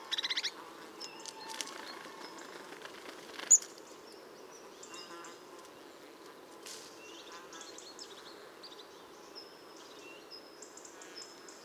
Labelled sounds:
European Crested Tit (Lophophanes cristatus)
- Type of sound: call